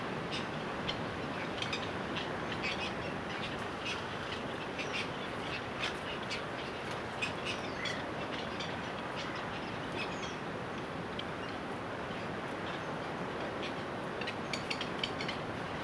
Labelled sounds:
White-tailed Tropicbird (Phaethon lepturus)
- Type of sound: flight call
- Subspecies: lepturus
- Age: adult
- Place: Cousin Island Special Reserve, Seychelles
- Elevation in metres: 20
- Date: 2022-03-08 13:00